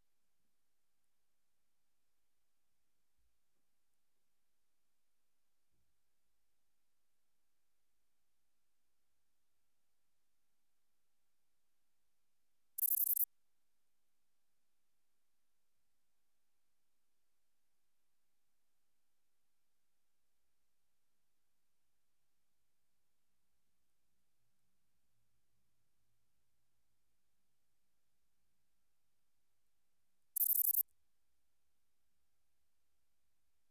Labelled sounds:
Ephippiger diurnus
- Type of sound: calling song